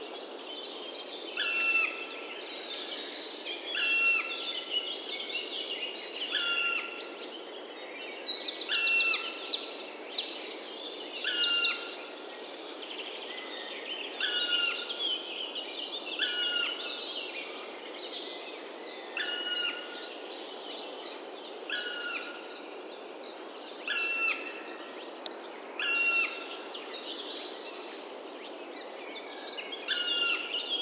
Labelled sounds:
Black Woodpecker (Dryocopus martius)
- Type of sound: call